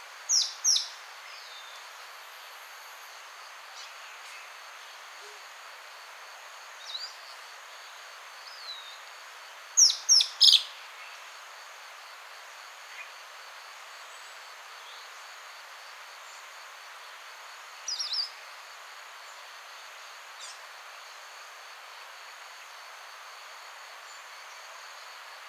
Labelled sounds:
Social Flycatcher (Myiozetetes similis)
- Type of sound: song